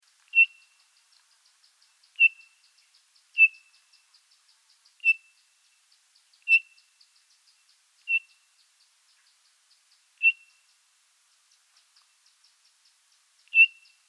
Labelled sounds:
Townsend's Solitaire (Myadestes townsendi)
- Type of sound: call
- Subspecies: townsendi
- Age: adult
- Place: Silver Creek, Cave Creek Canyon, Cochise County, Arizona, United States
- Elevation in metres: 1500
- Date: 2020-11-22 08:49
- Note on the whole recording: wintering bird calling from a high, exposed perch 15 m up on a sycamore; one of several mostly-silent individuals present